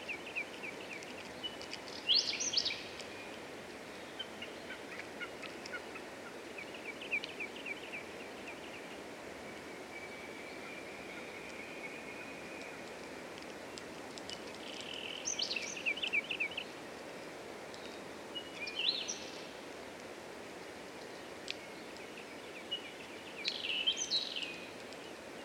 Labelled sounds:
Whinchat (Saxicola rubetra)
- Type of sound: song